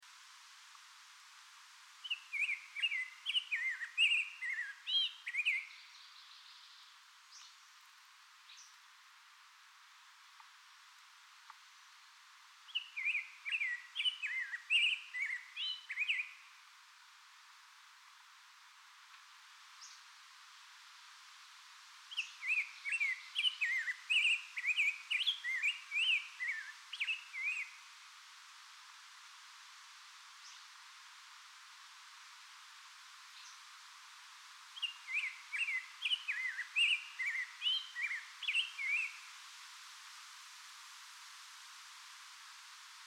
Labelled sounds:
Rose-breasted Grosbeak (Pheucticus ludovicianus)
- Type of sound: song
- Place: Cranberry Marsh, Valemount, Fraser-Fort George, British Columbia, Canada
- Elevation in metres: 800
- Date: 2014-06-08 12:00